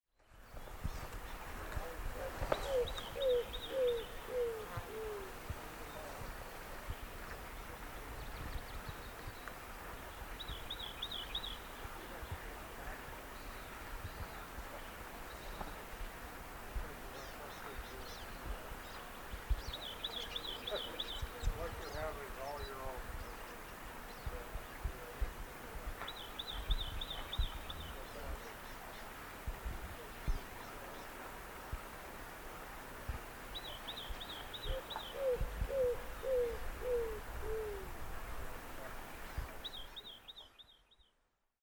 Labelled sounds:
Greater Roadrunner (Geococcyx californianus)
- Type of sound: song
- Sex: male
- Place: Gordon Hirabayashi Campground, Coronado NF, Pima County, Arizona, United States
- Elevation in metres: 1500
- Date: 2015-03-21 08:47
- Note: Unseen male singing from across a narrow canyon, probably 50-150m from me. Rocky slope with cactus, juniper, manzanita, and other shrubs. Some human voices in the background. Song interval (30 sec.) unaltered